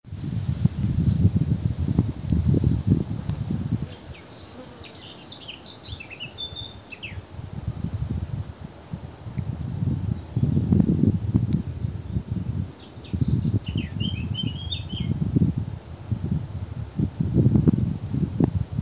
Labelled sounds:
Garden Warbler (Sylvia borin)
- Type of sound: song
- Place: Astuera (near Colunga), Asturias, Principado de Asturias, Spain
- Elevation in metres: 20
- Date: 2020-07-04 17:15
- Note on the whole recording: Grabado en zona arbustiva junto al mar